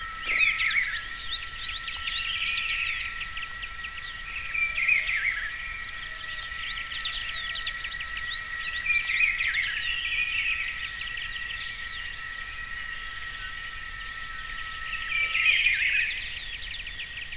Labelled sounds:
Rufous-browed Peppershrike (Cyclarhis gujanensis)
- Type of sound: song
- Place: West of Jeremoabo, Bahia, Brazil
- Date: 2004-01-25 05:00
- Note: ID certainty 90%. (Archiv. tape 301 side A track 19 seq. B)